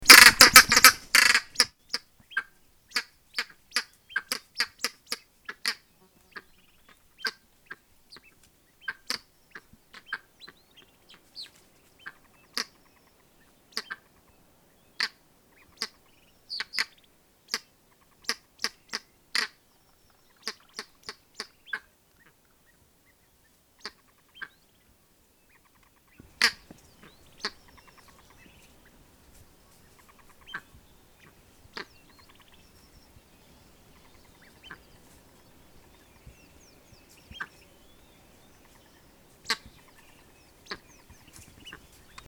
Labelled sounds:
Crested Guineafowl (Guttera pucherani)
- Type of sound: call
- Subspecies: edouardi
- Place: Mkhuze Game Reserve, Kwazulu-Natal, South Africa
- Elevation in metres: 120
- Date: 2019-11-07 08:33